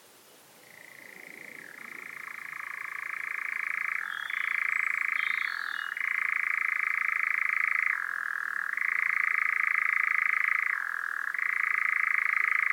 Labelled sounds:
European Nightjar (Caprimulgus europaeus)
- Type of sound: song
- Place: Kalmthout, Antwerp, Flanders, Belgium
- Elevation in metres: 20
- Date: 2020-07-13 00:00